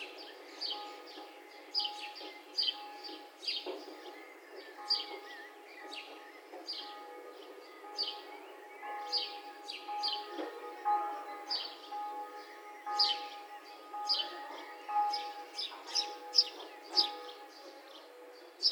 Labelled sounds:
House Sparrow (Passer domesticus)